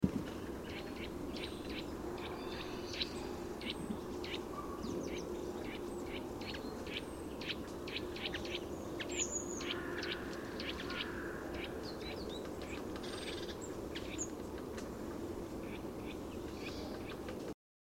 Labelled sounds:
Eurasian Nuthatch (Sitta europaea)
- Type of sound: call
- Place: Joyeux, Ain, Auvergne-Rhône-Alpes, France
- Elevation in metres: 280
- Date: 2019-11-09 09:00